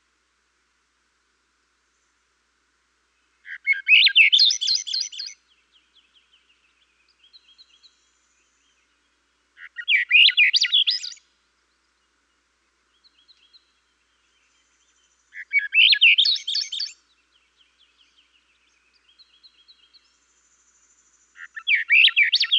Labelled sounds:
Swainson's Thrush (Catharus ustulatus)
- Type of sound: song